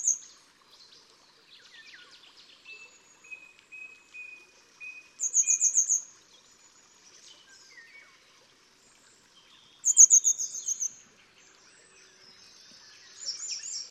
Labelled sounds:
Grey Wagtail (Motacilla cinerea)
- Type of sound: song